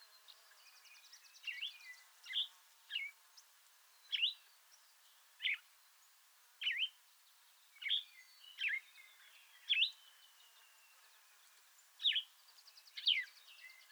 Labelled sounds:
Grey Vireo (Vireo vicinior)
- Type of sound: song